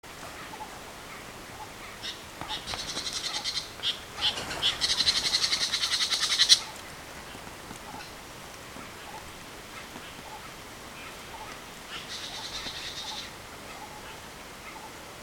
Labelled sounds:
Tiger Shrike (Lanius tigrinus)
- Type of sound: alarm call
- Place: Khasanskiy rayon, Primorskiy kray, Russian Federation
- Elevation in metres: 130
- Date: 2016-07-05 08:00